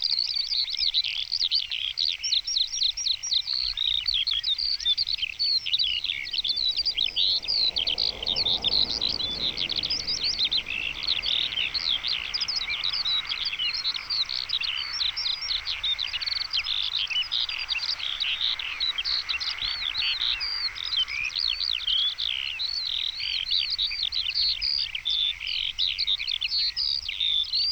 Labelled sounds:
Eurasian Skylark (Alauda arvensis)
- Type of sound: song